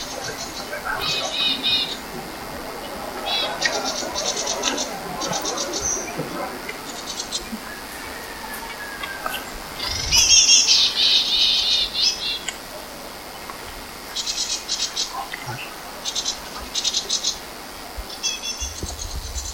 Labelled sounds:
White-bellied Erpornis (Erpornis zantholeuca)
- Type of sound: call
- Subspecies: tyrannulus
- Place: Nam Kading, Laos
- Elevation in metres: 500
- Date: 2015-02-03 15:30